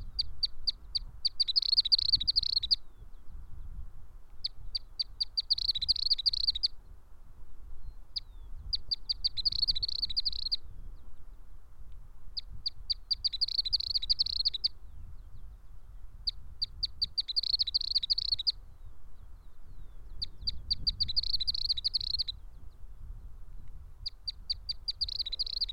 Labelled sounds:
Buff-winged Cinclodes (Cinclodes fuscus)
- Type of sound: song